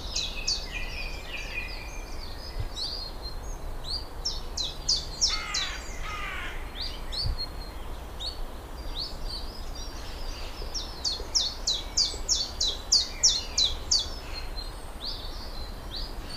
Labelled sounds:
Common Chiffchaff (Phylloscopus collybita)
- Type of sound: calls of 2 birds and song of male